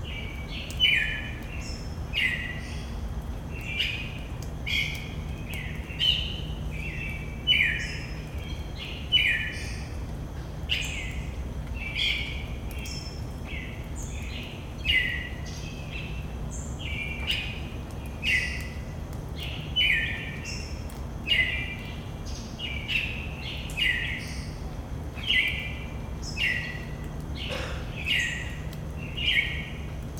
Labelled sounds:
Red-legged Thrush (Turdus plumbeus)
- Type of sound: song